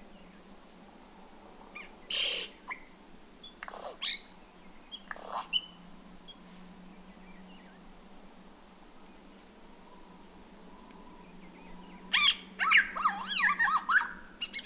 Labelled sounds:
Yellow-rumped Cacique (Cacicus cela)
- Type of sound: song